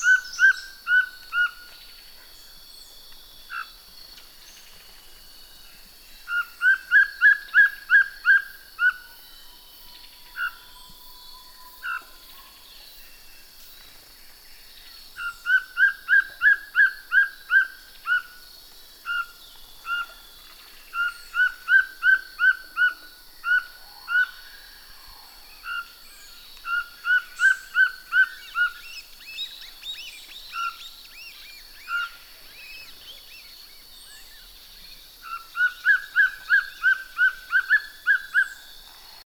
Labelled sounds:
Wing-barred Piprites (Piprites chloris)
- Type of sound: song